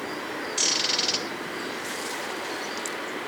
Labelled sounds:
Moltoni's Warbler (Curruca subalpina)
- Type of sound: call
- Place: Rogliano, Haute-Corse, Corse, France
- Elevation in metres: 0
- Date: 2019-04-13 07:00